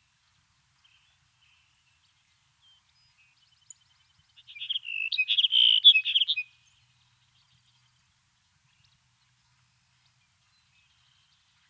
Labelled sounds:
Sagebrush Sparrow (Artemisiospiza nevadensis)